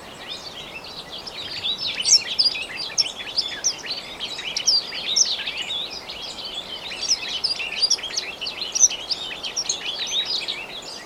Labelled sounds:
Rustic Bunting (Emberiza rustica)
- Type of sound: song